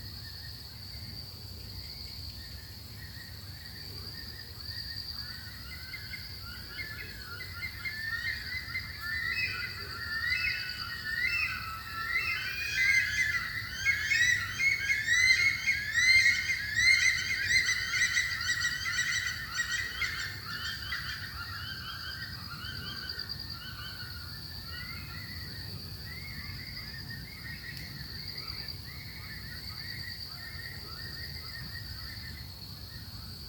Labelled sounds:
Bush Stone-curlew (Burhinus grallarius)
- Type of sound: call